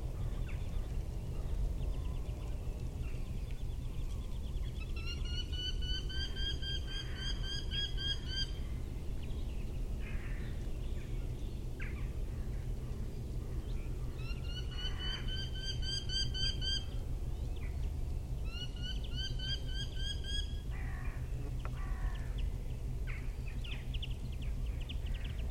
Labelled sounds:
Eurasian Hobby (Falco subbuteo)
- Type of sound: song